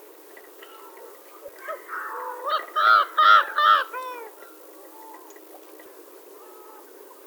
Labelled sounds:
Slender-billed Gull (Chroicocephalus genei)
- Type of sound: flight call
- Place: Orbetello, Provincia di Grosseto, Toscana, Italy
- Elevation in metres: 0
- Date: 2018-02-04 16:30